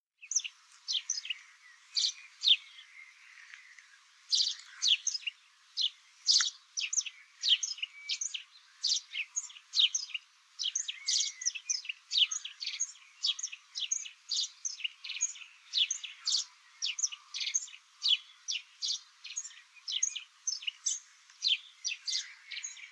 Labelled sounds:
Eurasian Tree Sparrow (Passer montanus)
- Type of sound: song
- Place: Westbroek, De Bilt, Utrecht, Netherlands
- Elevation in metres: 0
- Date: 2017-06-14 14:30